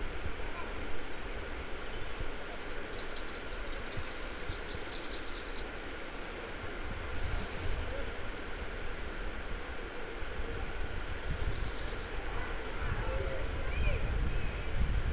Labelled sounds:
Greater Yellow Finch (Sicalis auriventris)
- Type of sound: song